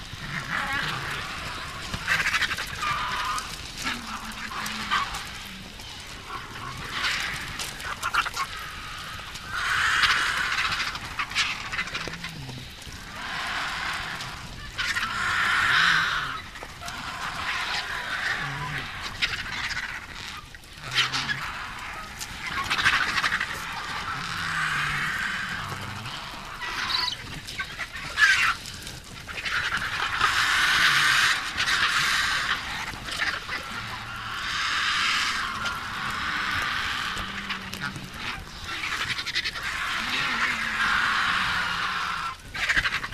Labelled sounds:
Griffon Vulture (Gyps fulvus)
- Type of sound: call